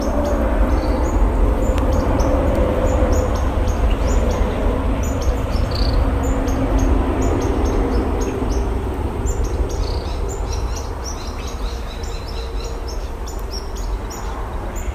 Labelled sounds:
Tropical Kingbird (Tyrannus melancholicus)
- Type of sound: begging call, call, song
- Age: juvenile
- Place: Hassayampa River Preserve, Wickenburg, Maricopa County, Arizona, United States
- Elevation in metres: 600
- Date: 2017-08-29 12:30
- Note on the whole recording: Same birds as XC